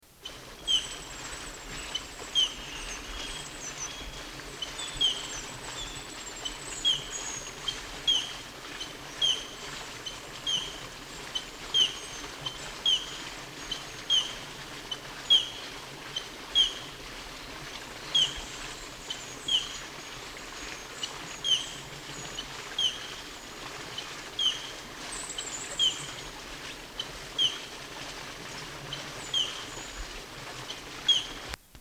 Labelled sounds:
Chilean Flicker (Colaptes pitius)
- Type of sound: call
- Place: Puyehue National Park, along main road, Chile
- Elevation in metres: 1100
- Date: 2003-01-28
- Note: Previously published on AVoCet as AV7909. Certainty: 100%. ID determined by: not specifically indicated; recordist normally sees birds recorded and indicates if any question; matches knowns. GPS: estimate from Google Earth. digitized from cassette